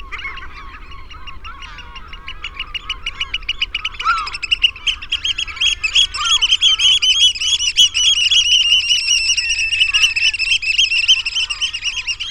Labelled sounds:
Eurasian Oystercatcher (Haematopus ostralegus)